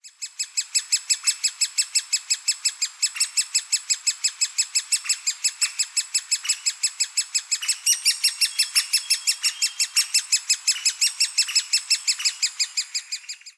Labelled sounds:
Great Spotted Woodpecker (Dendrocopos major)
- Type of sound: begging call
- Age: juvenile
- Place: De Steeg, Rheden, Gelderland, Netherlands
- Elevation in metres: 60
- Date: 2013-06-09 7:15
- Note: Begging juvenile bird in nest hole. Calling adult can be heard in the background